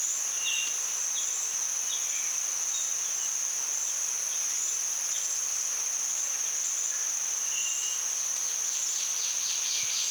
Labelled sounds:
Dark Batis (Batis crypta)
- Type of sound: song
- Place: Lulalo-camp_Nyumbanitu, Tanzania
- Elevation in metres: 1400
- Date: 2002-12-26
- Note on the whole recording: Filtering option 'high pass' used in Audacity